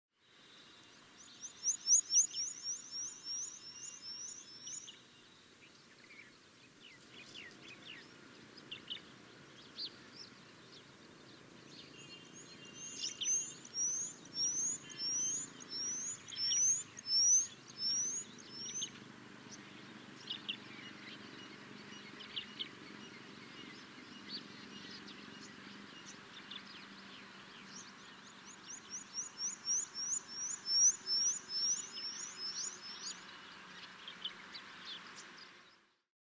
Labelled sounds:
Indian Bush Lark (Mirafra erythroptera)
- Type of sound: song
- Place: Jaitpur Chambal, Dhaulpur, Madhya Pradesh, India
- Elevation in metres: 140
- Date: 2019-02-18 08:30